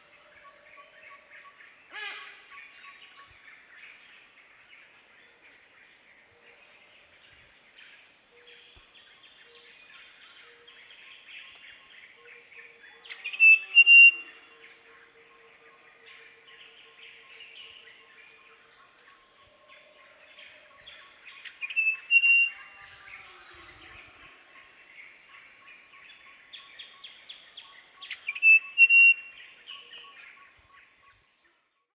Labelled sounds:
Scaly-breasted Illadopsis (Illadopsis albipectus)
- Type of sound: song